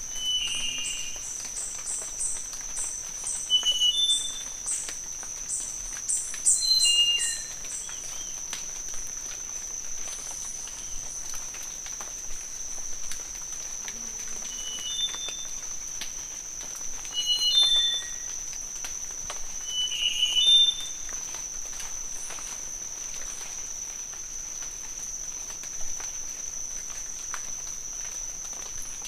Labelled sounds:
Varied Solitaire (Myadestes coloratus)
- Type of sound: song